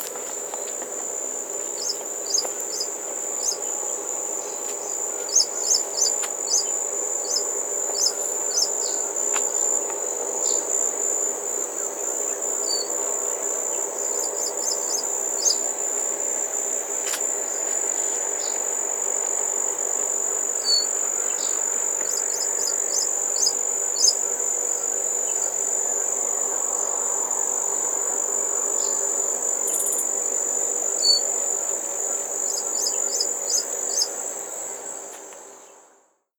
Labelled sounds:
Olive-spotted Hummingbird (Talaphorus chlorocercus)
- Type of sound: call, song
- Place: Sani Lodge, Sucumbíos, Ecuador
- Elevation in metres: 240
- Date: 2019-07-04 08:00